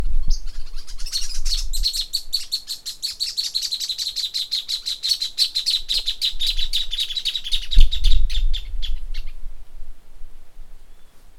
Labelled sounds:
Rufous-fronted Thornbird (Phacellodomus rufifrons)
- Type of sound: song
- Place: La Aurora, Hato Corozal, Casanare, Colombia
- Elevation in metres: 160
- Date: 2022-03-02 09:55